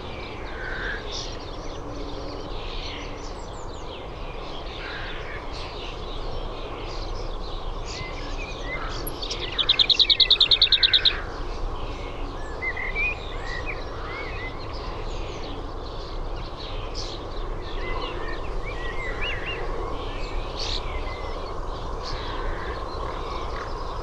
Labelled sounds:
Lesser Whitethroat (Curruca curruca)
- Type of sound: song